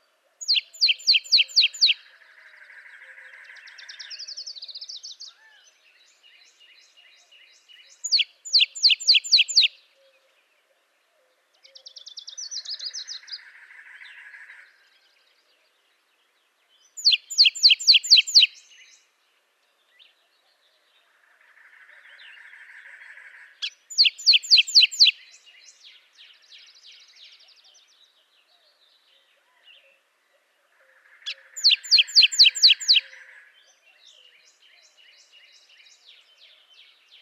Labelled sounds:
Canyon Towhee (Melozone fusca)
- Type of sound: song